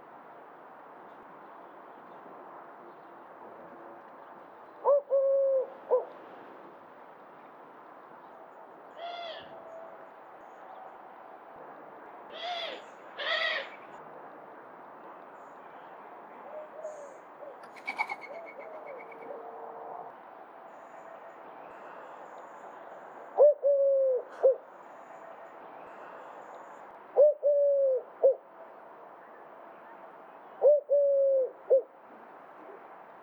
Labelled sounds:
Eurasian Collared Dove (Streptopelia decaocto)